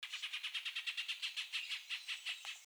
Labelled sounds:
Montserrat Oriole (Icterus oberi)
- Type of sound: alarm call
- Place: South Soufriere Hills, Montserrat, United Kingdom
- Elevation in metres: 550
- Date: 2012-04-25 13:45
- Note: Local breeder